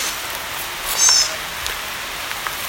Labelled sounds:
Black-capped Gnatcatcher (Polioptila nigriceps)
- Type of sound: call
- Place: Madera Canyon--Proctor Rd. to Whitehouse Rec. Area, Pima County, Arizona, United States
- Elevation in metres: 1400
- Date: 2018-03-18 13:30
- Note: Recorded with iPhone SE. Amplification and high pass filter used in Audacity